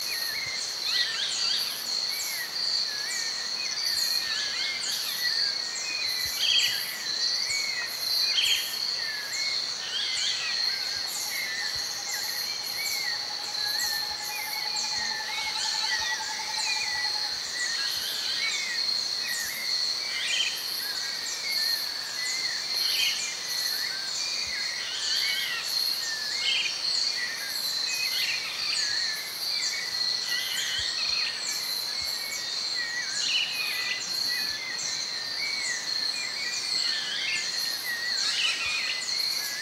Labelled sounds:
Boat-billed Flycatcher (Megarynchus pitangua)